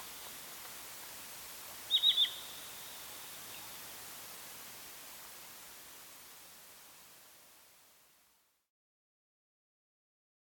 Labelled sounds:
Wood Sandpiper (Tringa glareola)